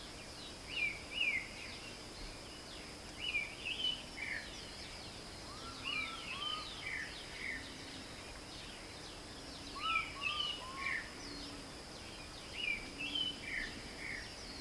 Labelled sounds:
Great Thrush (Turdus fuscater)